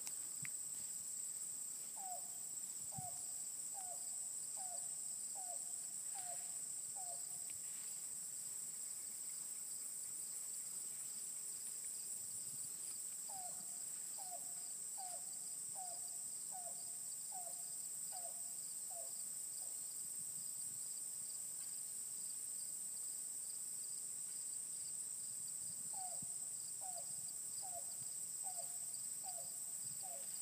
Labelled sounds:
Yellow-billed Cuckoo (Coccyzus americanus)
- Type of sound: call